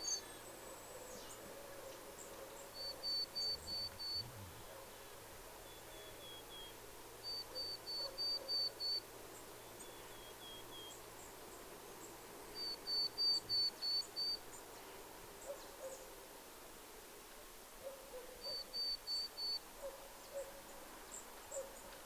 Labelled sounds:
Willow Tit (Poecile montanus)